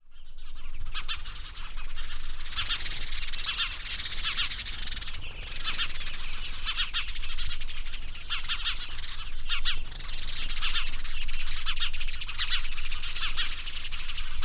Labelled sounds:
Spanish Sparrow (Passer hispaniolensis)
- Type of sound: alarm call, call
- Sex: female, male
- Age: adult, juvenile, nestling
- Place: Tierra de Tábara (near Escober de Tábara), Zamora, Castilla y León, Spain
- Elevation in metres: 800
- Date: 2023-07-06 08:00
- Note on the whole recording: Alarm calls of adult birds and calls of juveniles and fledglings in a colony